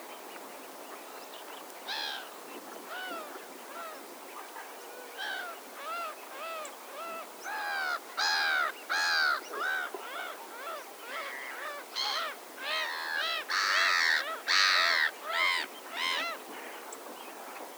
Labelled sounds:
Black-headed Gull (Chroicocephalus ridibundus)
- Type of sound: call
- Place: Kerlouan, France
- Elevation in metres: 10
- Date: 2023-11-22 13:00